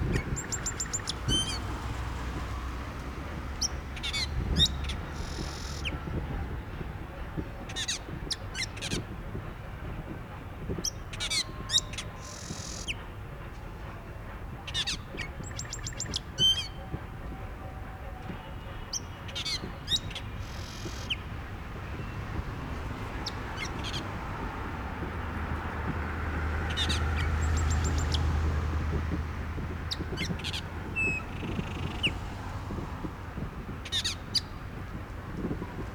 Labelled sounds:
Austral Blackbird (Curaeus curaeus)
- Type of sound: song